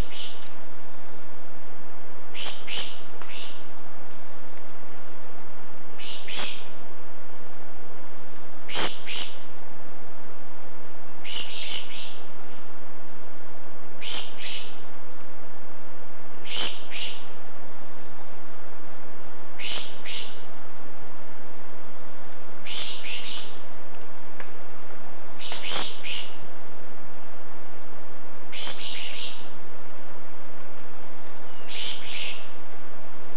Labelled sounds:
Yellow-legged Thrush (Turdus flavipes)
- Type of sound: call